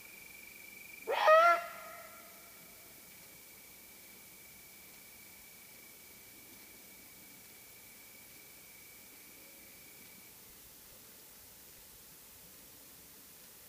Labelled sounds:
Great Horned Owl (Bubo virginianus)